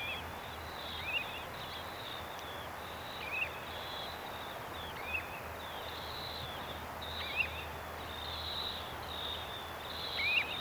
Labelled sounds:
Dunlin (Calidris alpina)